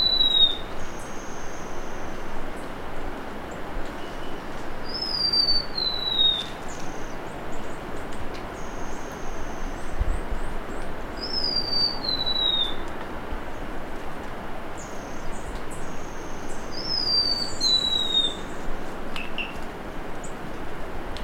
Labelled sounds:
Buff-breasted Mountain Tanager (Dubusia taeniata)
- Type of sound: song